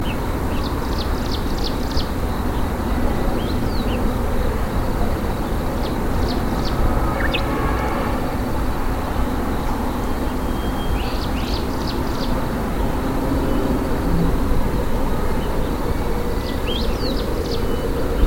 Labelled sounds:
Striped Prinia (Prinia striata)
- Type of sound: song
- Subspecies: catharia
- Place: Hunan province, Yunxi, China
- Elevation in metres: 30
- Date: 2010-06-10